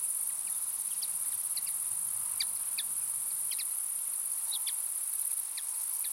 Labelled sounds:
Common Linnet (Linaria cannabina)
- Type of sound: flight call
- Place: Frankfurt am Main, Darmstadt, Hessen, Germany
- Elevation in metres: 140
- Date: 2019-08-03 19:00